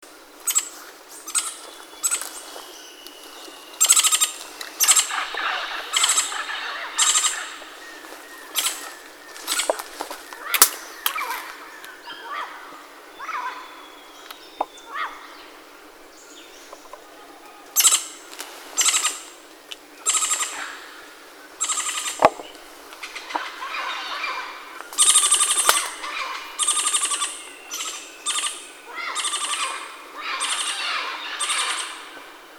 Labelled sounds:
Crimson-crested Woodpecker (Campephilus melanoleucos)
- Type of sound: song
- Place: Purus River, Boca do Acre, State of Amazonas, Brazil
- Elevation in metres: 150
- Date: 2017-06-21 06:30
- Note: FCF02132 - Fonoteca Casa da Floresta